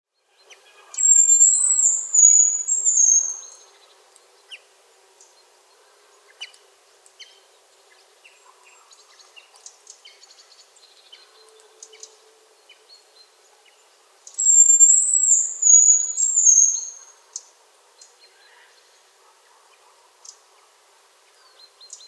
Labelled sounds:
Hazel Grouse (Tetrastes bonasia)
- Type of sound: song
- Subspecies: bonasia
- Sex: male
- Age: adult
- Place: Gmina Augustów (near Augustów), Augustów County, Podlaskie Voivodeship, Poland
- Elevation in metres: 120
- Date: 2022-09-15 06:00
- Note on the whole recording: Autumn song